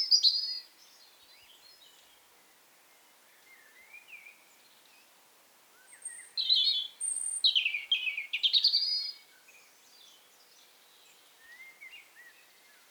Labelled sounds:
European Robin (Erithacus rubecula)
- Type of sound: song